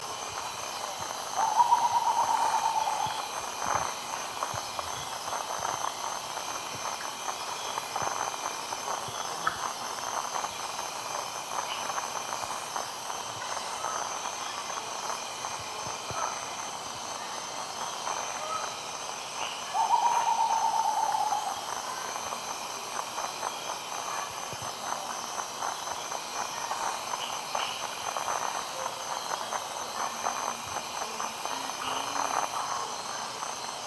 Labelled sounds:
Rufous Potoo (Nyctibius bracteatus)
- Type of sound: song
- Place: Gareno Lodge, Napo, Ecuador
- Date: 2006-02-17 19:00
- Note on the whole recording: ID certainty 100%. (Archiv. tape 193 side A track 16 seq. A)